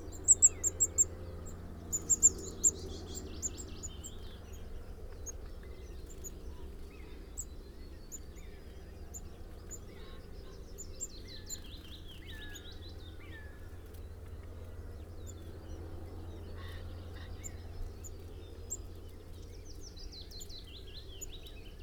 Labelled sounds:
Eurasian Blue Tit (Cyanistes caeruleus)